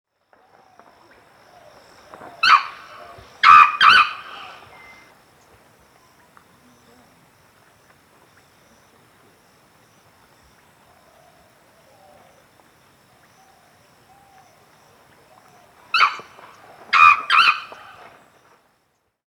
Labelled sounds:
Sri Lanka Junglefowl (Gallus lafayettii)
- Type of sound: call
- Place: Sinharaja, Sri Lanka
- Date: 2002-12-26